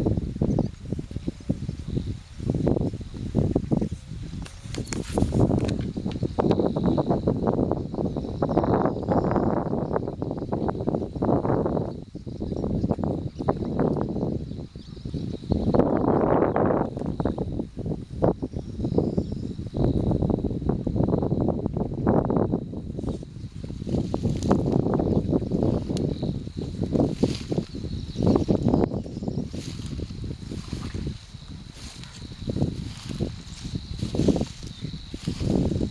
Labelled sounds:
Bluethroat (Luscinia svecica)